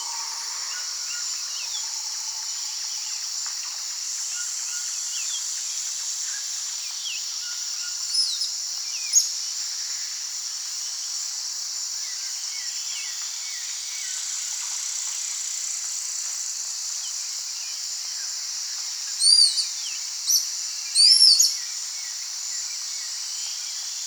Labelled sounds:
Double-toothed Kite (Harpagus bidentatus)
- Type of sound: song